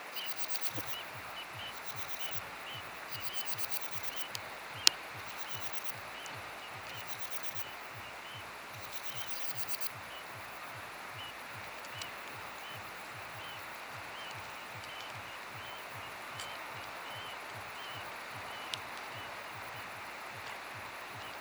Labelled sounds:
Dunlin (Calidris alpina)